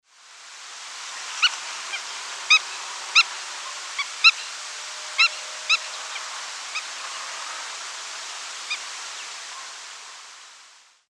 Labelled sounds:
Hudsonian Godwit (Limosa haemastica)
- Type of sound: song
- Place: Arroyo Maldonado, Maldonado, Uruguay
- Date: 2005-02-19